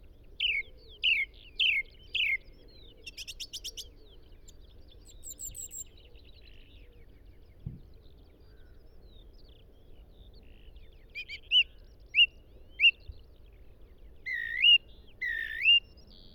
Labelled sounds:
Song Thrush (Turdus philomelos)
- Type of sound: song